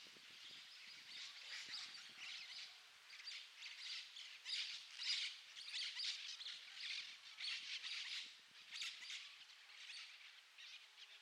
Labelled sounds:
Blue-headed Parrot (Pionus menstruus)
- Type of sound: flight call
- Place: Colosó, Sucre, Colombia
- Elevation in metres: 140
- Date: 2017-02-21 17:00
- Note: Recording filtered for clarity. Habitat is forest/farmland ecotone. Calls from a small flock of flying parrots